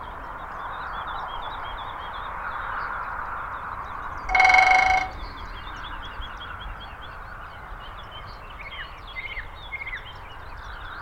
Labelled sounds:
Great Spotted Woodpecker (Dendrocopos major)
- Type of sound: drumming